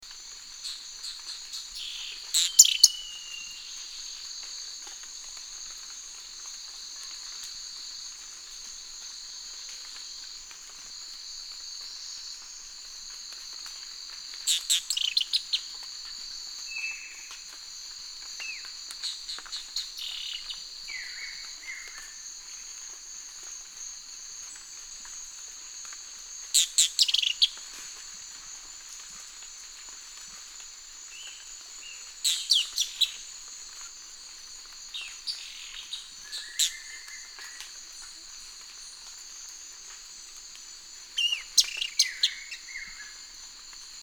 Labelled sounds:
Golden-headed Manakin (Ceratopipra erythrocephala)
- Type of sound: lekking
- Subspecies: berlepschi
- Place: Yasuní Research Station, Parque Nacional Yasuní, Orellana, Ecuador
- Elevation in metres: 250
- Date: 2011-01-10 07:40
- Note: lots of background noise from dripping